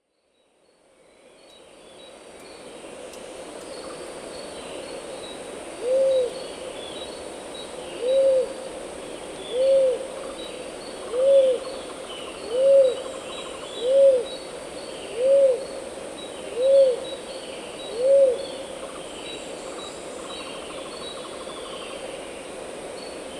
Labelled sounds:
Barred Cuckoo-Dove (Macropygia unchall)
- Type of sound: song
- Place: Gunung Halimun NP, West Java, Indonesia
- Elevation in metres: 1300
- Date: 2015-02-21 08:00